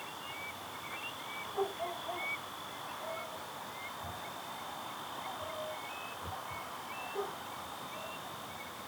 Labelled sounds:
Eurasian Stone-curlew (Burhinus oedicnemus)
- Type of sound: call
- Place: Cabanas de Tavira (near Cabanas), Tavira, Faro, Portugal
- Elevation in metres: 0
- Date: 2019-05-28 21:39